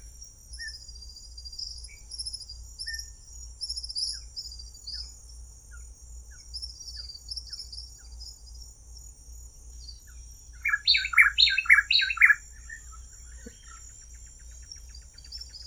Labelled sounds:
Buff-breasted Wren (Cantorchilus leucotis)
- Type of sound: song